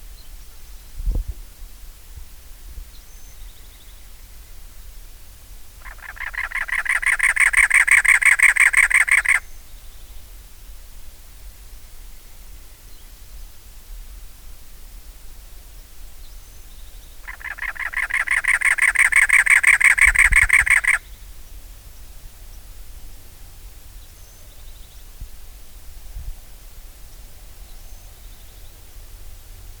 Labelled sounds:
Cactus Wren (Campylorhynchus brunneicapillus)